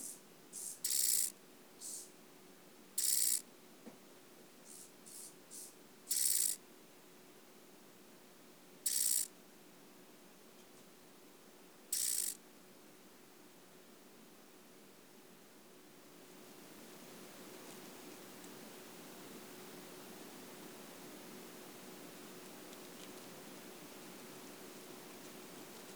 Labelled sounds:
Field Grasshopper (Chorthippus brunneus)
- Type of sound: calling song